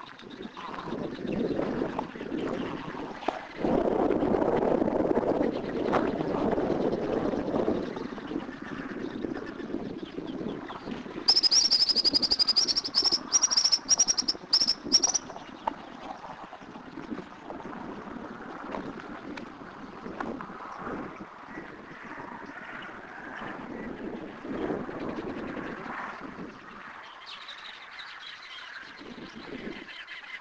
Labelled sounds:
Tropical Kingbird (Tyrannus melancholicus)
- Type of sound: song